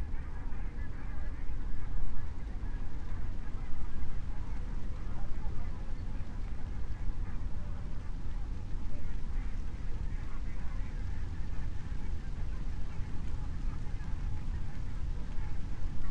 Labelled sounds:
Barnacle Goose (Branta leucopsis)